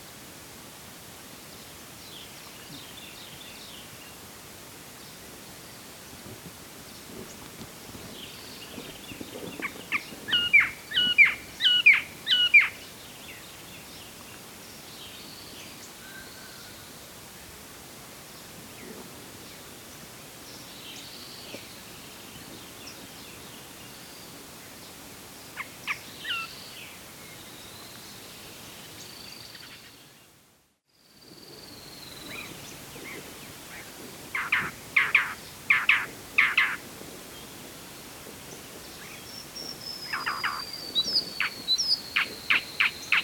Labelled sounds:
Patagonian Mockingbird (Mimus patagonicus)
- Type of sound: song